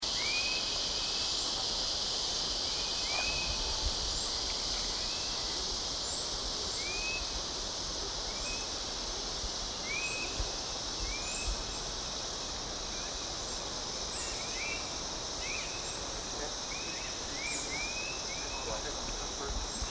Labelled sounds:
Barred Cuckooshrike (Coracina lineata)
- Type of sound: call
- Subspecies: axillaris
- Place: Lae, Morobe Province, Papua New Guinea
- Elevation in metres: 20
- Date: 1996-08-16 08:30
- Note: Reference: NG5: 1:05:00-1:07:40